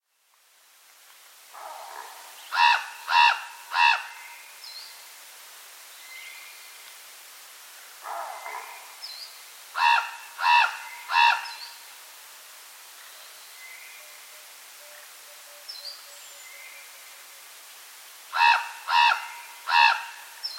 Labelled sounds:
White-necked Raven (Corvus albicollis)
- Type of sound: call
- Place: Kowie River valley, Bathurst District, Eastern Cape, South Africa
- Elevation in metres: 110
- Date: 2020-08-08 09:48
- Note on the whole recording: Calling from a rocky outcrop, then flying off